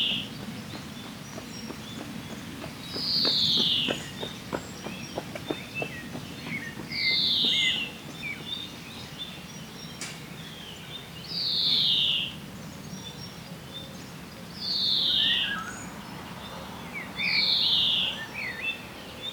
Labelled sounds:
European Greenfinch (Chloris chloris)
- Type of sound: song